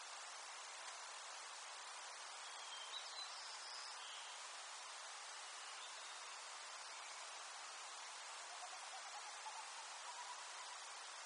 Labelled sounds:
Wilson's Snipe (Gallinago delicata)
- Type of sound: call